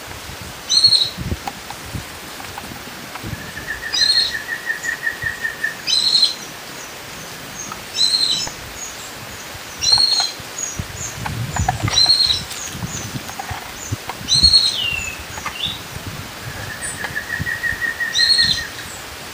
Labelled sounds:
Serra do Mar Tyrannulet (Phylloscartes difficilis)
- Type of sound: song
- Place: Antonina, Parana Pousada Vila Flor Sede Orninthos, Brazil
- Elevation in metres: 120
- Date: 2019-04-16 9:52